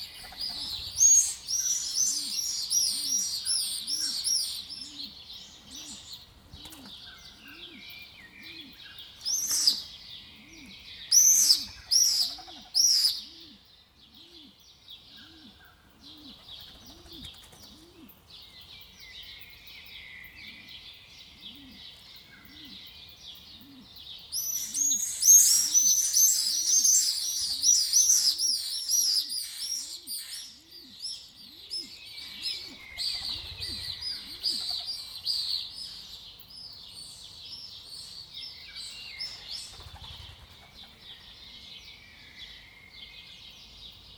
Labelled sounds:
Pallid Swift (Apus pallidus)